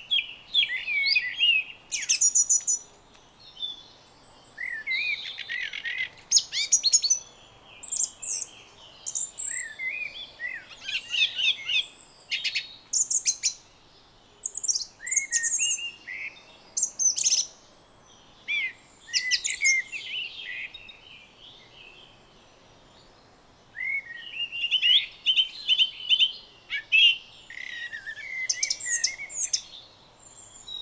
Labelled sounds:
Song Thrush (Turdus philomelos)
- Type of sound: song